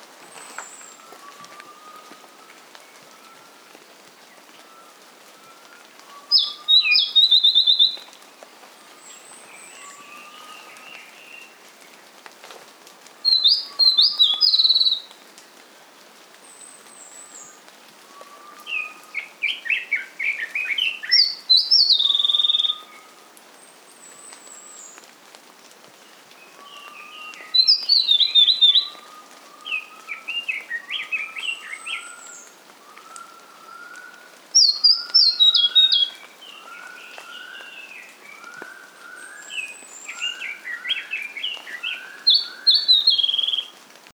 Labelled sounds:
White-spectacled Warbler (Phylloscopus intermedius)
- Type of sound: song